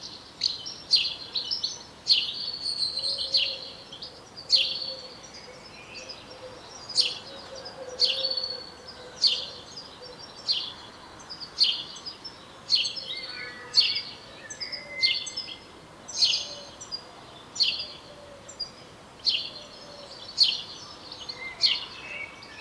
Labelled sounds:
House Sparrow (Passer domesticus)
- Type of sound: call